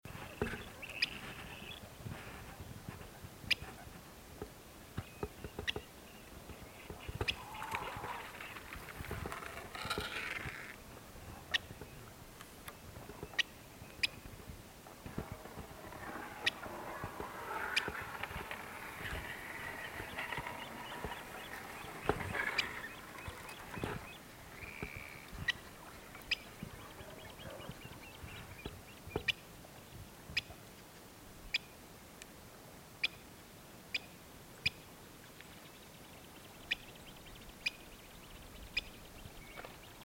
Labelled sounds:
Clark's Grebe (Aechmophorus clarkii)
- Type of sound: alarm call, call
- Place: Yucca, Mohave County, Arizona, United States
- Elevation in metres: 340
- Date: 2017-10-30 11:30
- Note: I was Kayaking Alamo Lake. There were hundreds of Clark's and Western Grebes. When I made this recording I was about 7 meters from the bird. Bird was aware of my presence but chose not to dive for cover, just called and paddled away from me. Recording is not edited. Large reservoir in Sonoran desert. Very remote, occasional airplane flyover